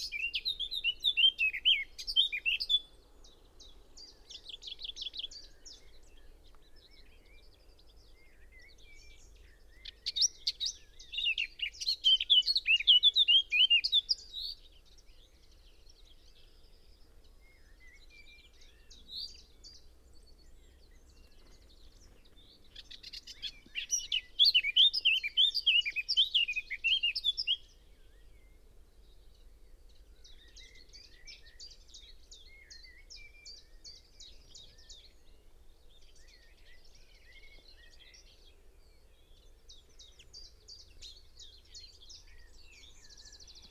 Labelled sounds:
Eurasian Blackcap (Sylvia atricapilla)
- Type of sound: song